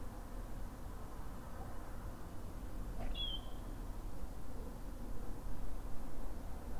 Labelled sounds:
European Golden Plover (Pluvialis apricaria)
- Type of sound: nocturnal flight call
- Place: Great Britain (near Skelmanthorpe), West Yorkshire, England, United Kingdom
- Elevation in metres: 160
- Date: 2021-03-30 21:14